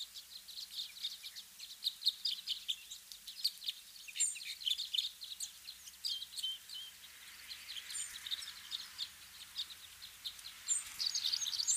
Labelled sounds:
Red Crossbill (Loxia curvirostra)